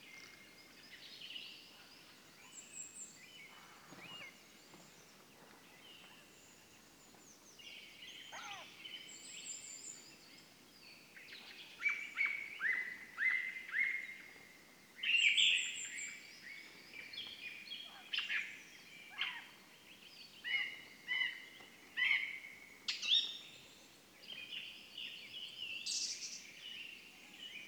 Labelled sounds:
Song Thrush (Turdus philomelos)
- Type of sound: song